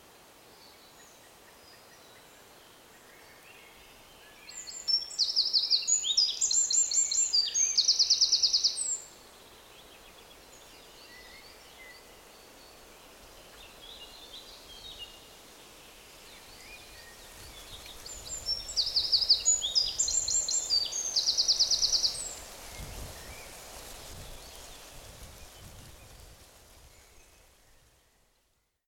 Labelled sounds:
Eurasian Wren (Troglodytes troglodytes)
- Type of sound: song